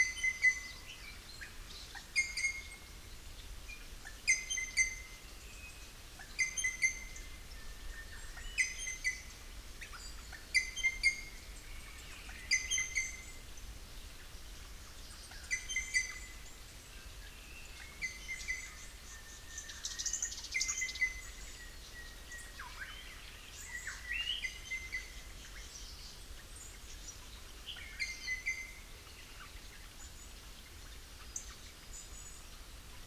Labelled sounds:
Crimson Rosella (Platycercus elegans)
- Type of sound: call